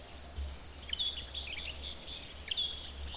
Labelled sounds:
Tawny-flanked Prinia (Prinia subflava)
- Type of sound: call
- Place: Pics de Sindou, Burkina Faso
- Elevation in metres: 360
- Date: 2010-02-16 08:30